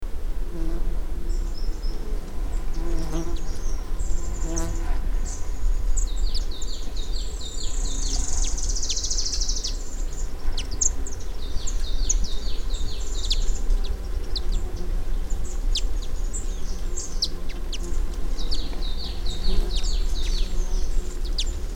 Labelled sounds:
White-throated Bushtit (Aegithalos niveogularis)
- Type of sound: call
- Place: Mud Hut, Chopta/Chamoli, Uttarakhand, India
- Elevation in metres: 3050
- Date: 2018-03-18 14:28
- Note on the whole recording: Some four birds present, two at least audible here. Listen for somewhat staccato "djip" notes. Mixed flock with Yuhina, Greenbacked Tit and Coal Tit. This species is more rare than people think or know, I believe